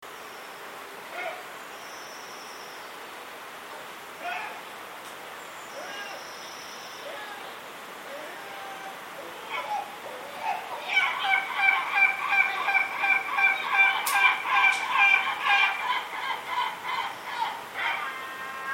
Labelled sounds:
Great Black-backed Gull (Larus marinus)
- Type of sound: call
- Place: Bromley by Bow, London, United Kingdom
- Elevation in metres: 5
- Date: 2009-02-06 11:00